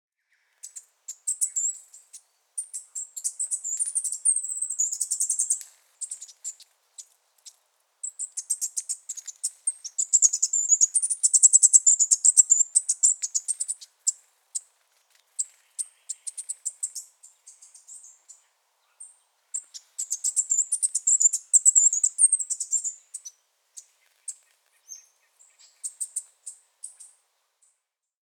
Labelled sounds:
Striated Thornbill (Acanthiza lineata)
- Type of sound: call, song
- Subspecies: lineata
- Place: Bulli Tops, New South Wales, Australia
- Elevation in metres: 380
- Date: 2019-08-05 08:30